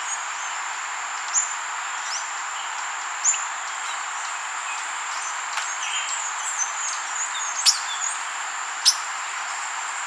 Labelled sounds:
Yellow-olive Flatbill (Tolmomyias sulphurescens)